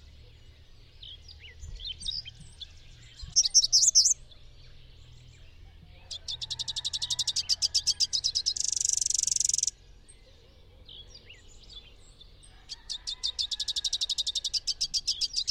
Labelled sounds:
Rufous-capped Warbler (Basileuterus rufifrons)
- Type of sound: song